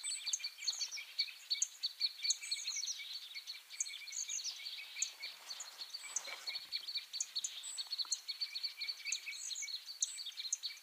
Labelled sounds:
Red Crossbill (Loxia curvirostra)